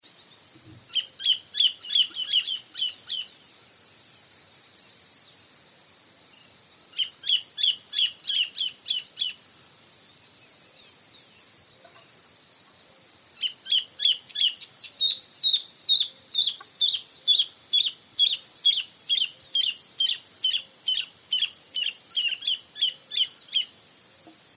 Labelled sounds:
Orange-breasted Thornbird (Phacellodomus ferrugineigula)
- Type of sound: call, song
- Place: Fazenda Palmeiras, Amparo, São Paulo, Brazil
- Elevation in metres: 750
- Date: 2014-12-18 06:00